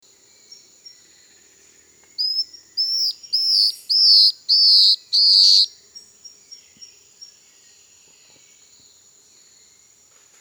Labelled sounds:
Scaled Antbird (Drymophila squamata)
- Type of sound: flight call, song
- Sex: male, uncertain
- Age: adult
- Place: Uruçuca, Uruçuca, Bahia, Brazil
- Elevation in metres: 150
- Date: 2021-01-22 08:00